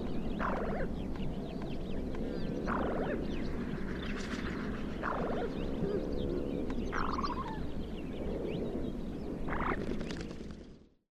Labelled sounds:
Black-bellied Sandgrouse (Pterocles orientalis)
- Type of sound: call